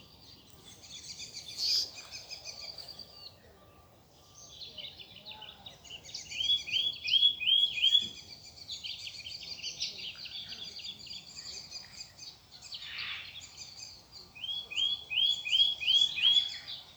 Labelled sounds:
Leaden Flycatcher (Myiagra rubecula)
- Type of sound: call, song
- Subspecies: concinna
- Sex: male
- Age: adult
- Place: Muirhead, City of Darwin, Northern Territory, Australia
- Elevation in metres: 20
- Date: 2023-08-20 18:38